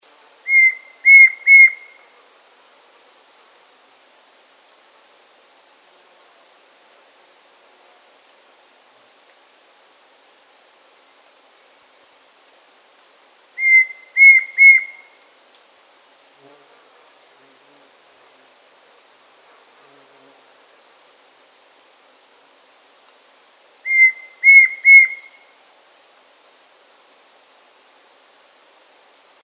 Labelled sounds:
White-bellied Antpitta (Grallaria hypoleuca)
- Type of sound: song
- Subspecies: castanea
- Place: Ecuador Cabañas San Isidro, Cosanga, Napo, Ecuador
- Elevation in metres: 2100
- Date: 2001-11-11 12:00